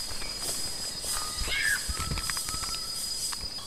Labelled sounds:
Undulated Tinamou (Crypturellus undulatus)
- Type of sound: song
- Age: adult
- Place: Guarani de Goiás, Guarani de Goiás, Goiás, Brazil
- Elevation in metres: 600
- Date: 2024-04-19 9:00
- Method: in the hand